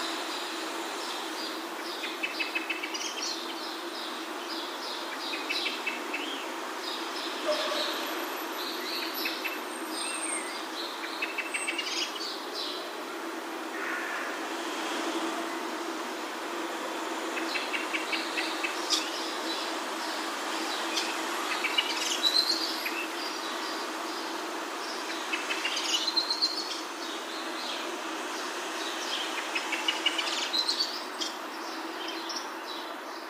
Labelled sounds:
Common Blackbird (Turdus merula)
- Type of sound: call